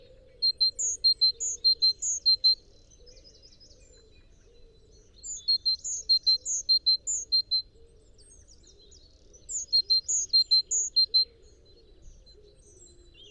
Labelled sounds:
Great Tit (Parus major)
- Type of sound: call, song
- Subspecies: newtoni
- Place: Ryedale District (near Helperthorpe), North Yorkshire, England, United Kingdom
- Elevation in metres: 80
- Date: 2018-03-22 05:20
- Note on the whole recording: Great tit song ... call ... not filtered ... parabolic ... background noise ... call change 0:55